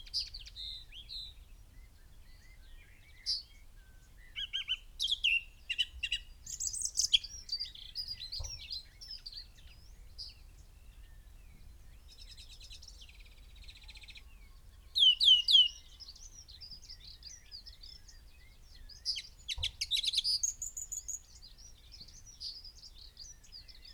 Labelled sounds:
Song Thrush (Turdus philomelos)
- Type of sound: song